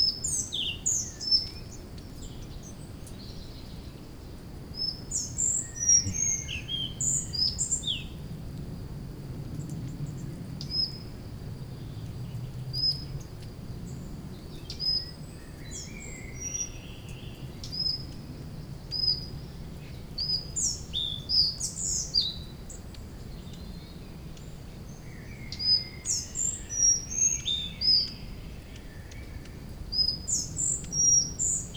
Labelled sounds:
Collared Flycatcher (Ficedula albicollis)